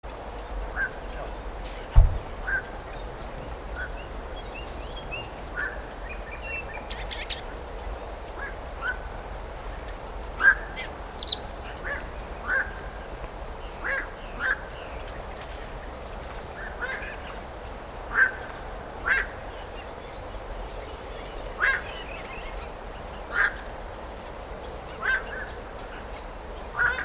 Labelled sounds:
Black-crowned Night Heron (Nycticorax nycticorax)
- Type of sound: call
- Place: Temirlan, Ordabasy District, South Kazakhstan, Kazakhstan
- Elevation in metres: 280
- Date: 2014-05-14 19:00